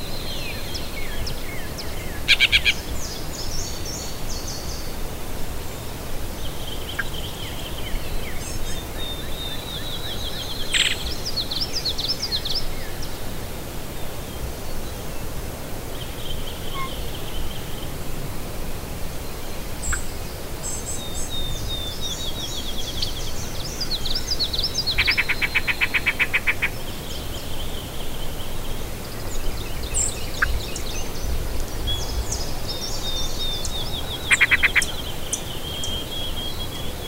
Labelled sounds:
Yellow-breasted Chat (Icteria virens)
- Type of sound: song